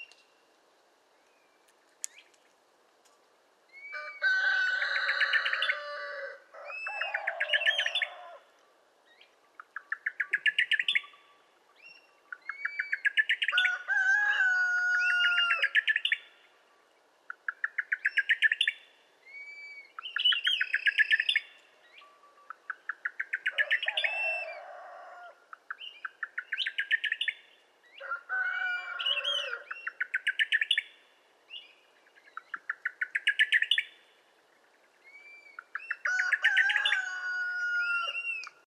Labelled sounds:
Buff-collared Nightjar (Antrostomus ridgwayi)
- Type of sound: song